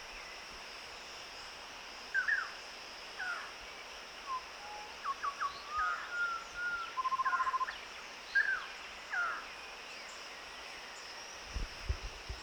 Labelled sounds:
Lance-tailed Manakin (Chiroxiphia lanceolata)
- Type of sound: song